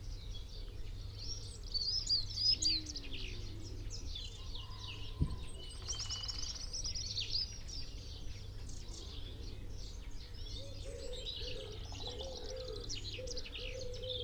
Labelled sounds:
Common Chaffinch (Fringilla coelebs)
- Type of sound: song